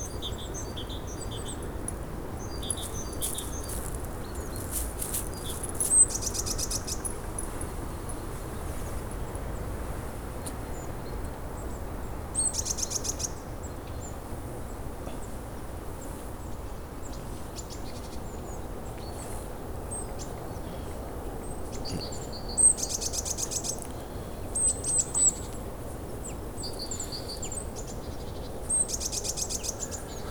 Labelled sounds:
Eurasian Blue Tit (Cyanistes caeruleus)
- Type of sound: song